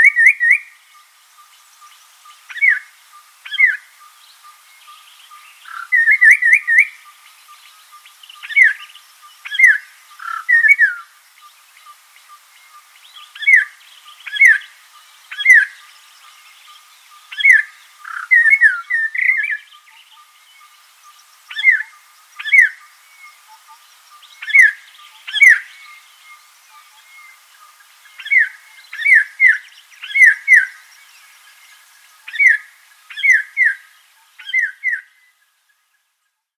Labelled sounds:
Chorister Robin-Chat (Cossypha dichroa)
- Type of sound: song